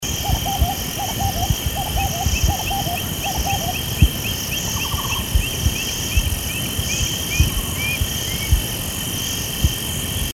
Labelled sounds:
Senegal Thick-knee (Burhinus senegalensis)
- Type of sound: song
- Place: Soma swamps, Gambia
- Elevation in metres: 15